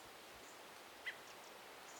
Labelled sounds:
Redwing (Turdus iliacus)
- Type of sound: call
- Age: adult
- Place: Noyelles-sur-Mer, Somme, Hauts-de-France, France
- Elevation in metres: 10
- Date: 2020-10-31 13:34